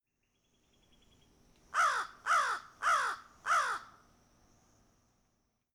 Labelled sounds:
American Crow (Corvus brachyrhynchos)
- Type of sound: call
- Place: West Lake, Everglades National Park, Florida, United States
- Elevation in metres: 0
- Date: 2019-02-23 08:00